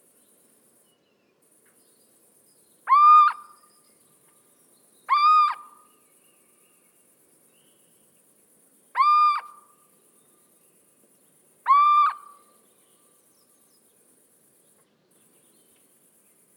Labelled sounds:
Little Owl (Athene noctua)
- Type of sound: song